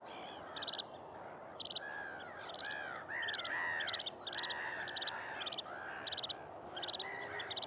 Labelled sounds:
Temminck's Stint (Calidris temminckii)
- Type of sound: flight call
- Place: Lillskärsudden, Västerbottens län, Sweden
- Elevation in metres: 0
- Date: 2019-05-15 04:30